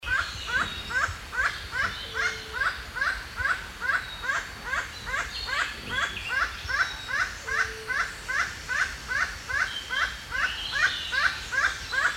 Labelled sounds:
Groove-billed Toucanet (Aulacorhynchus sulcatus)
- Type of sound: song
- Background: Turdus flavipes (song), Attila spadiceus (song), Geotrygon linearis (song)
- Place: Magdalena: San Lorenzo ridge, Sierra Nevada de Santa Marta, Colombia
- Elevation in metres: 1550
- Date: 2007-02-15 06:50
- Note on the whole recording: Humid forest. Krabbe (2008) cut 1. Tape reference: A 358-371